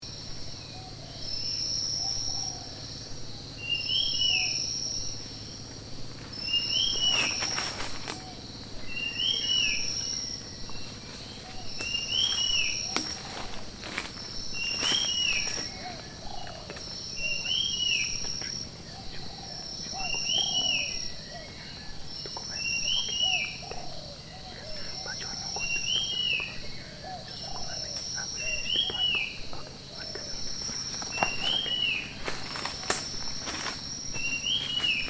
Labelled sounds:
Puff-throated Babbler (Pellorneum ruficeps)
- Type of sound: song
- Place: Protection forest, forest interior, 6 point count, Laos university demostration forest, Vientiane Prefecture, Laos
- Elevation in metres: 240
- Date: 2018-11-09 07:00
- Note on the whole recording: same breeding pair as XC465682 but four minutes later